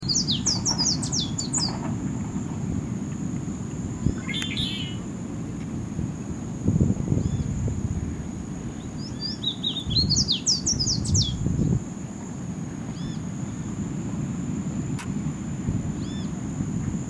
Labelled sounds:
Ruddy-breasted Seedeater (Sporophila minuta)
- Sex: female
- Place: La Paz, El Salvador
- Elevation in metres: 10
- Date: 2014-06-17 11:00